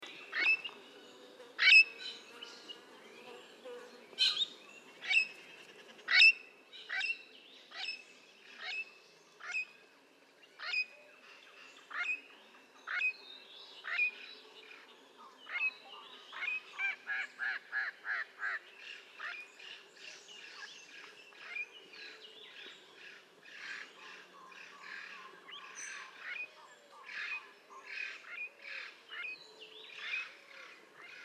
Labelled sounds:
Lilac-crowned Amazon (Amazona finschi)
- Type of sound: flight call
- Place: Tecuitata (pueblo), Nayarit, Mexico
- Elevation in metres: 500
- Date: 2019-04-27 07:45
- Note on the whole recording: in flight; seen naked eye, ID on apparent size and my perception of the call